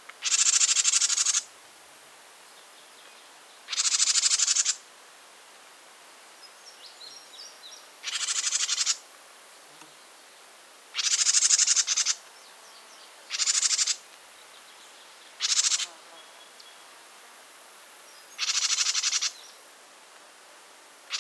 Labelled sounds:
House Wren (Troglodytes aedon)
- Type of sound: call